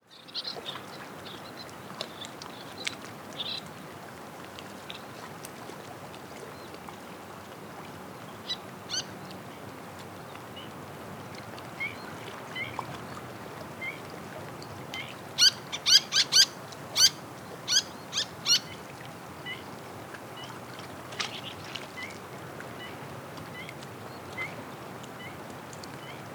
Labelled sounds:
Little Tern (Sternula albifrons)
- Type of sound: flight call
- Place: Salinas da Ribeira do Almargem, Tavira, Faro, Portugal
- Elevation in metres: 0
- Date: 2022-05-14 19:15